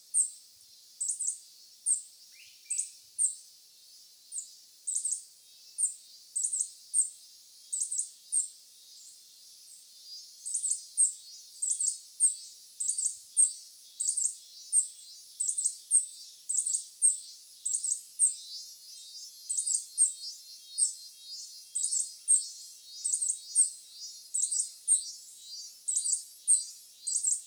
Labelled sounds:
Great-billed Hermit (Phaethornis malaris)
- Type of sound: song